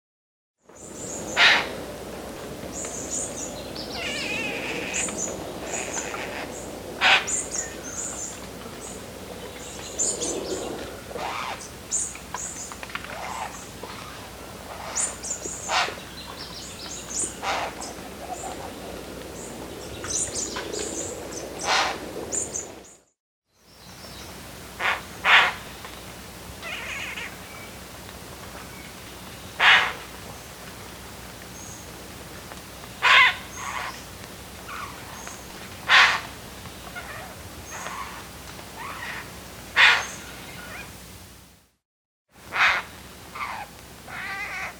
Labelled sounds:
Crested Satinbird (Cnemophilus macgregorii)
- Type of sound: call
- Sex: female
- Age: adult
- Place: Tari Gap, above 'Ambua Lodge', Southern Highlands, Papua New Guinea
- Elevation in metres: 2700
- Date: 1993-10-02 07:00